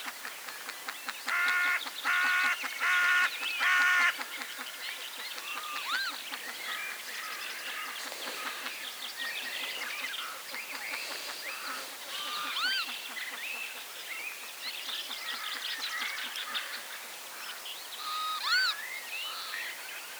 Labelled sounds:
Northern Lapwing (Vanellus vanellus)